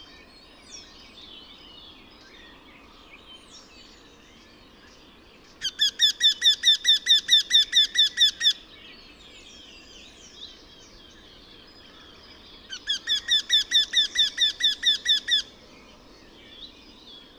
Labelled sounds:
Eurasian Wryneck (Jynx torquilla)
- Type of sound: song